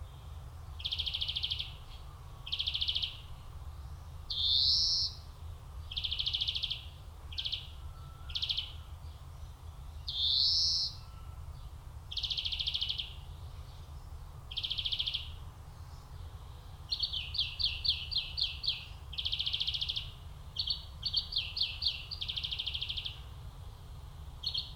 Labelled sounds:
European Greenfinch (Chloris chloris)
- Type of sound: song